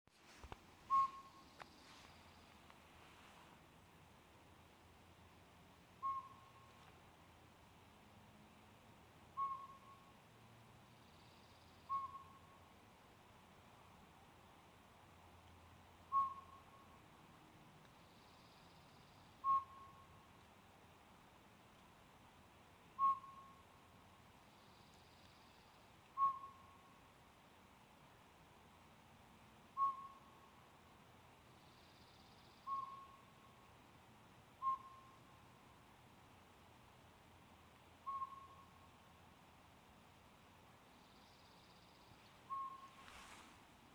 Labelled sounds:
Northern Pygmy Owl (Glaucidium californicum)
- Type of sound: call
- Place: Observatory Hill, Victoria, BC, Canada
- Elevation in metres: 200
- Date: 2016-03-05 08:39
- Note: Calling for over 90 minutes